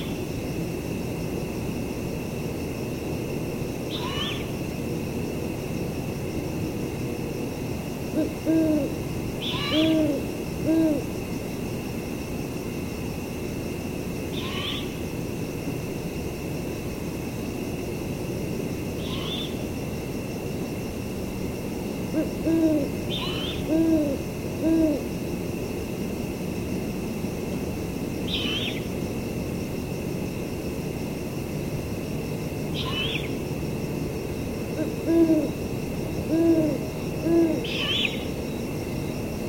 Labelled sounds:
Great Horned Owl (Bubo virginianus)